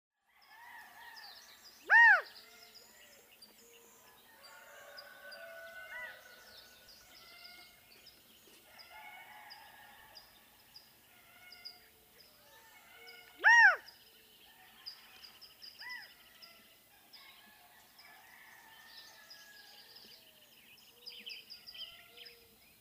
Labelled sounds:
California Quail (Callipepla californica)
- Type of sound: call, song
- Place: Mother Grundy Truck Trail, Jamul, San Diego County, California, United States
- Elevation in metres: 800
- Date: 2020-05-10 05:56
- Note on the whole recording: one sang at close range followed by a near bird calling, more in background